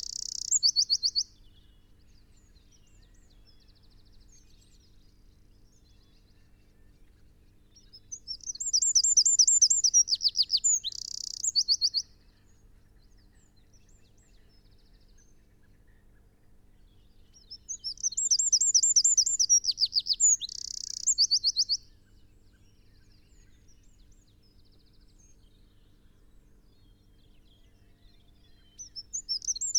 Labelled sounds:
Eurasian Wren (Troglodytes troglodytes)
- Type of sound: song